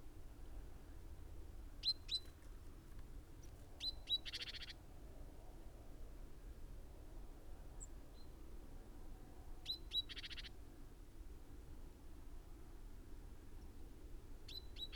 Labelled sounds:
Great Tit (Parus major)
- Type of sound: call